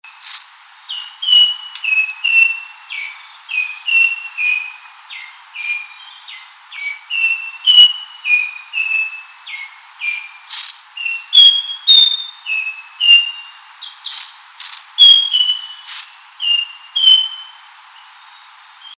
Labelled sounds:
Northern Nightingale-Wren (Microcerculus philomela)
- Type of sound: song
- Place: Rara Avis, Heredia Province, Costa Rica
- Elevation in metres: 700
- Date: 2002-04-15 00:00